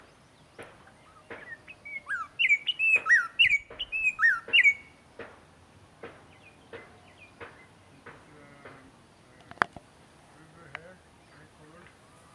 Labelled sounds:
White-browed Robin-Chat (Cossypha heuglini)
- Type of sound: song
- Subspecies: intermedia
- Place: Naro Maro River Lodge, Kenya
- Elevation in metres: 2155
- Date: 2023-04-07 05:00